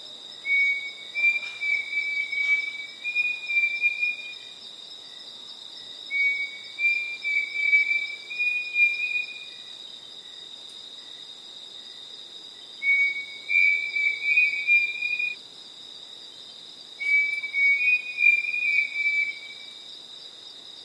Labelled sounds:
Pavonine Cuckoo (Dromococcyx pavoninus)
- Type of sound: song